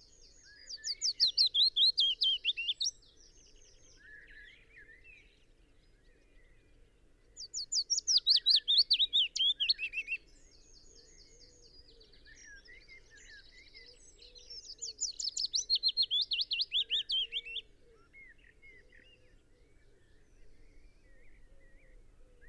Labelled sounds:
Willow Warbler (Phylloscopus trochilus)
- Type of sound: song